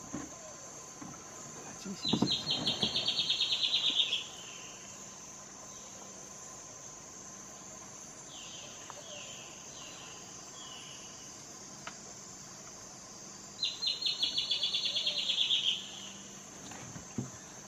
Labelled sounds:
Black-chinned Antbird (Hypocnemoides melanopogon)
- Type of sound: song
- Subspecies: occidentalis
- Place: Rio Caucayà, Puerto Leguízamo, Putumayo, Colombia
- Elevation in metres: 190
- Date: 2017-03-23 08:30